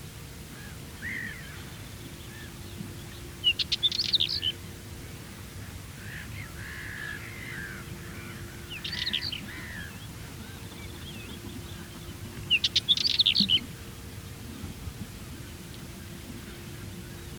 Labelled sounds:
Northern Wheatear (Oenanthe oenanthe)
- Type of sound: song